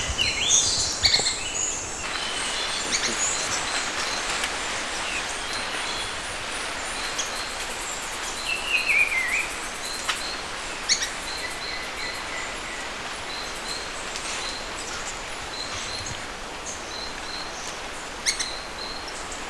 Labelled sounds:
Sulphur-bellied Tyrannulet (Mecocerculus minor)
- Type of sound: call
- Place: San Isidro lodge, Napo, Ecuador
- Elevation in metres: 1800
- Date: 2006-02-14 09:00
- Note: ID certainty 90%. (Archiv. tape 191 side B track 31 seq. A)